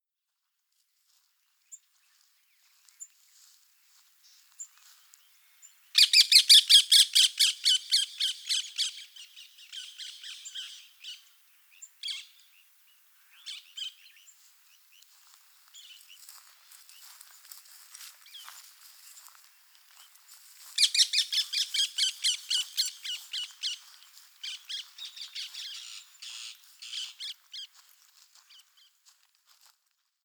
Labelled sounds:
Rose-ringed Parakeet (Psittacula krameri)
- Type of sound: call
- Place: Caio, Cacheu, Guinea-Bissau
- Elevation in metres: 0
- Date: 2020-01-16 18:59